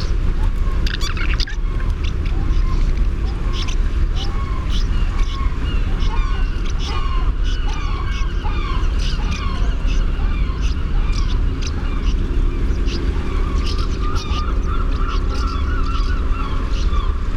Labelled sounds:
Common House Martin (Delichon urbicum)